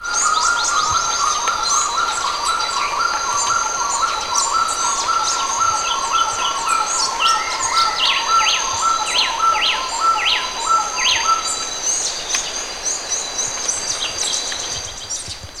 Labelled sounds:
Rufous-fronted Wood Quail (Odontophorus erythrops)
- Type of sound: duet
- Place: Silanche reserve, Pichincha, Ecuador
- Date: 2006-02-25 07:30
- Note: ID certainty 100%. (Archiv. tape 194 side B track 41 seq. A)